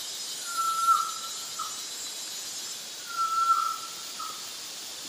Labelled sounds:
Pavonine Quetzal (Pharomachrus pavoninus)
- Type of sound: song
- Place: Sinop, Chácaras Dissol, Mato Grosso, Brazil
- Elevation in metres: 380
- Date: 2022-09-20 11:50